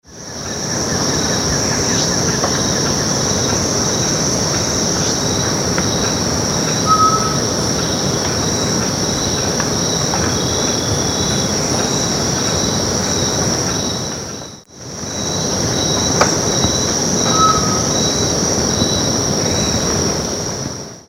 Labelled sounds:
Grey Tinamou (Tinamus tao)
- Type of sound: song
- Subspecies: kleei
- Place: Morona-Santiago: e-slope Cord. de Cutucú: Unnsuants, Ecuador
- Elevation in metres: 1000
- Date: 2002-01-27 17:39